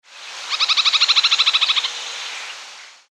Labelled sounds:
Suiriri Flycatcher (Suiriri suiriri)
- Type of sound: song
- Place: Acambuco, Tartagal, Salta, Argentina
- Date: 2005-08-10